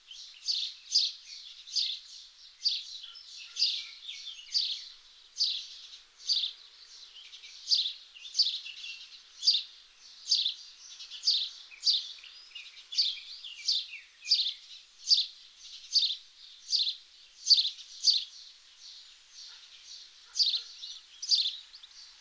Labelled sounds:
House Sparrow (Passer domesticus)
- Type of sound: song
- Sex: male
- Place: Fronsac, Haute-Garonne, Occitanie, France
- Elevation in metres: 460
- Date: 2020-06-23 13:09
- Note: Recorded with Tascam DR05 and Dodotronic AOM5024L parabole